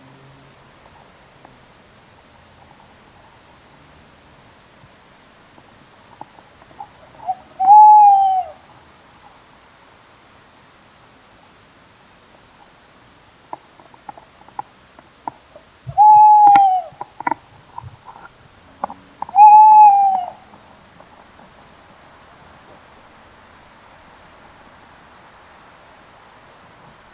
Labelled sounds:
Tawny Owl (Strix aluco)
- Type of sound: call